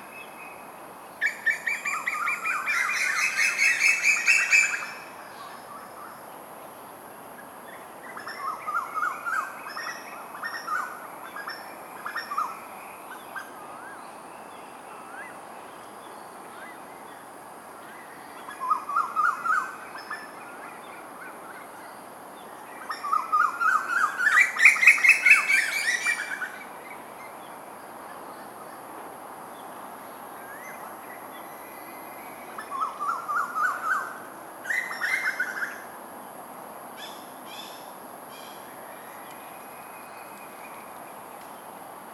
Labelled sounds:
Asian Koel (Eudynamys scolopaceus)